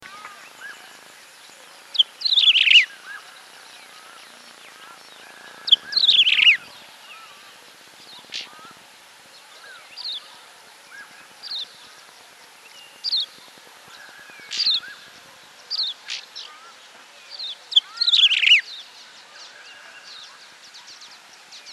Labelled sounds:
Levaillant's Cisticola (Cisticola tinniens)
- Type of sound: song
- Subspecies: tinniens
- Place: Marshes near Amahlathi Local Municipality (near Stutterheim), Amatole, Eastern Cape, South Africa
- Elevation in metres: 900
- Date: 2019-11-14 06:56